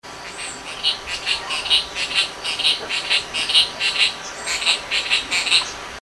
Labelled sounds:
Masked Tityra (Tityra semifasciata)
- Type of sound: song
- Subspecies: personata
- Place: Finca Las Nubes, Guatemala
- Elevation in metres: 1200
- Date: 2013-03-06 11:00